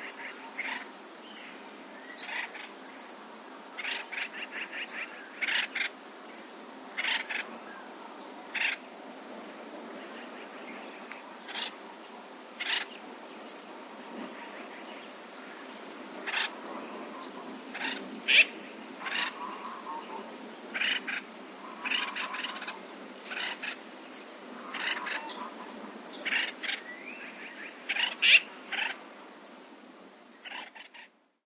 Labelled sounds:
Yellow-billed Magpie (Pica nuttalli)
- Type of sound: call